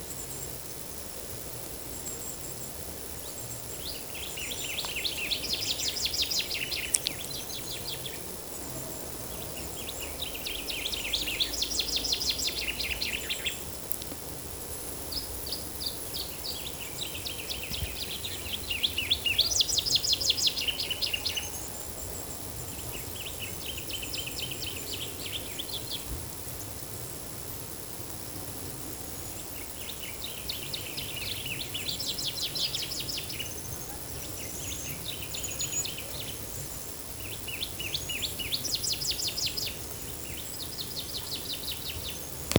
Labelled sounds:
Common Chaffinch (Fringilla coelebs)
- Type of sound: song